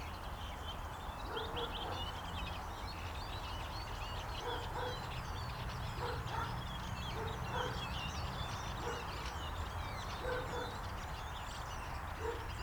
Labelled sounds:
Redwing (Turdus iliacus)
- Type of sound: song